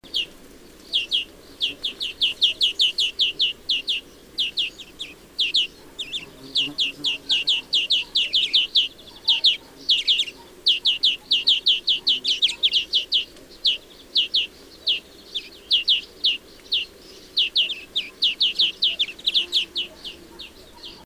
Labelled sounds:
European Greenfinch (Chloris chloris)
- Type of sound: begging call
- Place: Gmina Góra Kalwaria (near Czersk, Masovian Voivodeship), Piaseczno County, Masovian Voivodeship, Poland
- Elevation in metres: 90
- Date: 2014-07-26 15:00